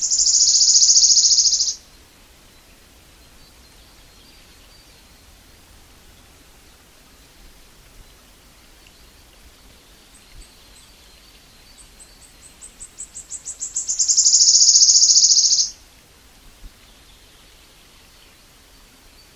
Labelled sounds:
Wood Warbler (Phylloscopus sibilatrix)